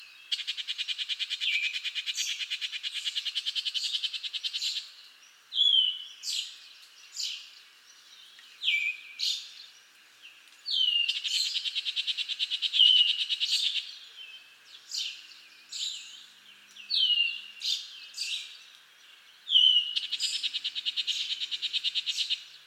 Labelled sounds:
Black-backed Oriole (Icterus abeillei)
- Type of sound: call
- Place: Lomas de Bezares Miguel Hidalgo Mexico city, Mexico
- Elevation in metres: 2500
- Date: 2021-06-13 06:30